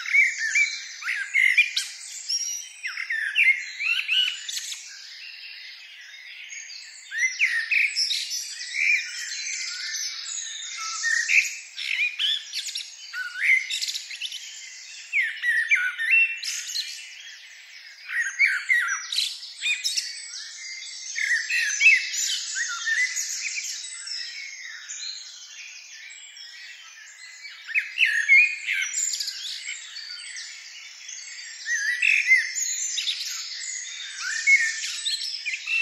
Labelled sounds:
Common Blackbird (Turdus merula)
- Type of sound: song